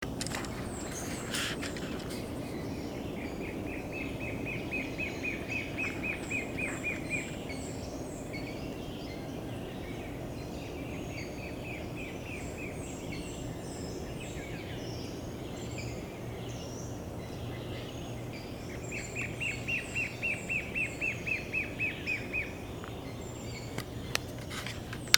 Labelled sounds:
Silvery-flanked Antwren (Myrmotherula luctuosa)
- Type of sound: song
- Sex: male
- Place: Várzea, Recife, Pernambuco, Brazil
- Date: 2013-12-21 05:00